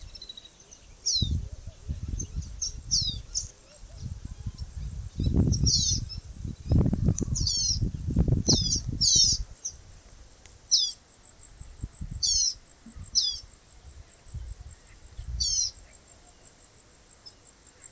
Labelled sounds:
Black-rumped Waxbill (Estrilda troglodytes)
- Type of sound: call, song
- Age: adult
- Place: Mairi (near Maiduguri), Jere, Borno, Nigeria
- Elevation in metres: 320
- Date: 2020-10-31 16:30
- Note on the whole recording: Open farmland with scattered trees and shrubs. Flock of at least 8 birds. Windy day. Wind noise reduced with Audacity